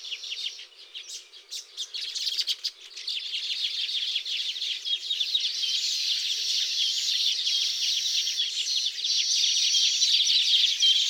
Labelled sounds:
Baya Weaver (Ploceus philippinus)
- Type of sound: call